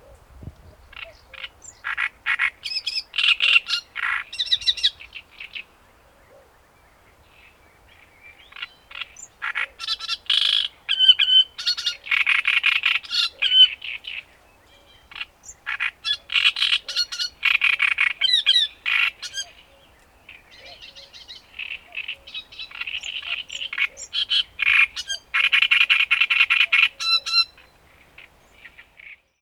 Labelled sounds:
Great Reed Warbler (Acrocephalus arundinaceus)
- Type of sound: song